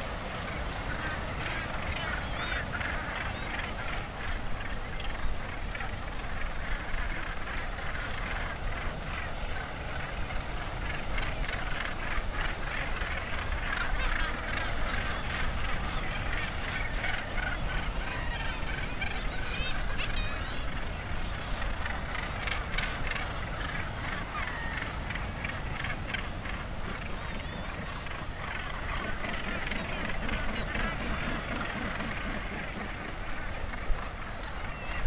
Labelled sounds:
Northern Gannet (Morus bassanus)